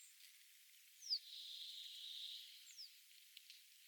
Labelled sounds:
Common Reed Bunting (Emberiza schoeniclus)
- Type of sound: call
- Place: Charchilla, Jura, Bourgogne-Franche-Comté, France
- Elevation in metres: 600
- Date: 2020-11-21 11:00